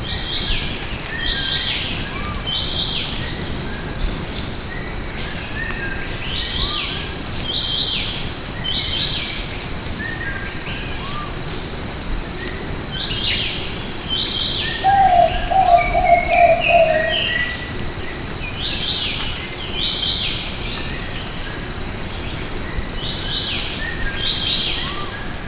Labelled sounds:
Whiskered Pitta (Erythropitta kochi)
- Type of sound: song